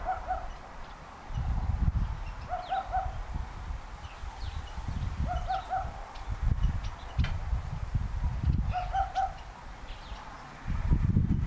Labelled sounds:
African Hoopoe (Upupa africana)
- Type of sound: call